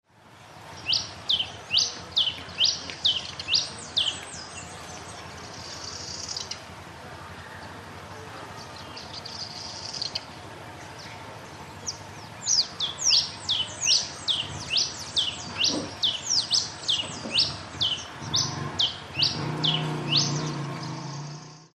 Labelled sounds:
Red Pileated Finch (Coryphospingus cucullatus)
- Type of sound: song
- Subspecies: fargoi
- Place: 28 de mayo, Yacuambi, Zamora-Chinchipe, Ecuador
- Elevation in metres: 1100
- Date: 2015-05-22 07:30